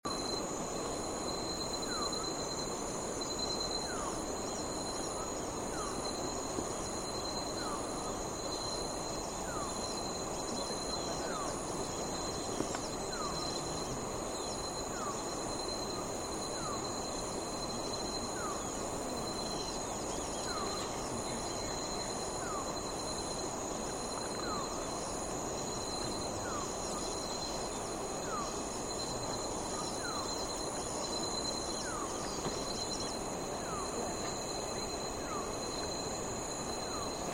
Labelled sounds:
Uniform Swiftlet (Aerodramus vanikorensis)
- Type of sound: flight call
- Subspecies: yorki
- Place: Ok Menga, North Fly, Western Province, Papua New Guinea
- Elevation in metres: 380
- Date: 2014-06-28 16:30